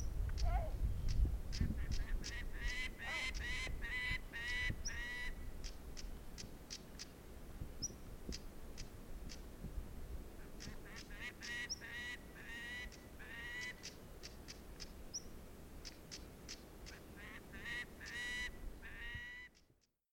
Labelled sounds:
Peregrine Falcon (Falco peregrinus)
- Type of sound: call